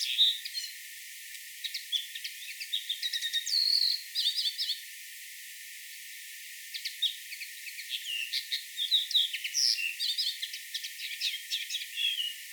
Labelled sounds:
Common Linnet (Linaria cannabina)
- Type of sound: song